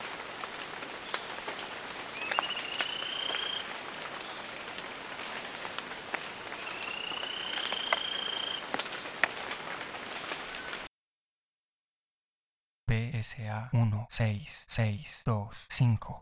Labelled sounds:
Spillmann's Tapaculo (Scytalopus spillmanni)
- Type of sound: song
- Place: Huila, San Agustín, Reserva Los Yalcones, Cerca a la casa de la Reserva, Colombia
- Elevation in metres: 2500
- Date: 2005-08-15